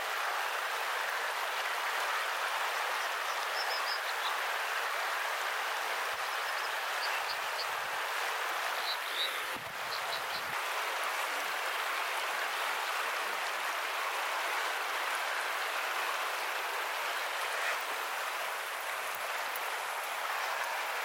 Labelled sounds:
American Dipper (Cinclus mexicanus)
- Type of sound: call
- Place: Zion National Park (near Springdale), Washington County, Utah, United States
- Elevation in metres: 1400
- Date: 2020-01-01 09:00